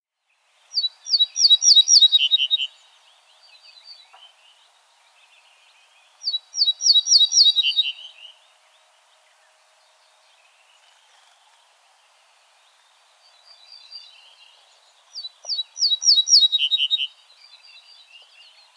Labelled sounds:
Ortolan Bunting (Emberiza hortulana)
- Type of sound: song
- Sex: male
- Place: Haapavesi, Piipsanneva, Siikalatva sub-region, Northern Ostrobothnia, Finland
- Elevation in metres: 100
- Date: 2017-06-16 16:00
- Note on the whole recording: Male, probably not paired, started to sing actively after a brief playback. In this main area the total population was estimated to be 8 pairs (counting this bird as well)